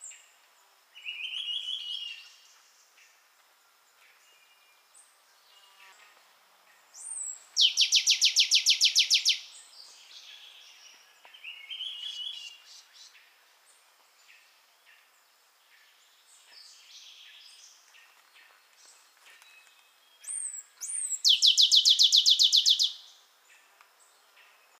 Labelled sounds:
Green-backed Sparrow (Arremonops chloronotus)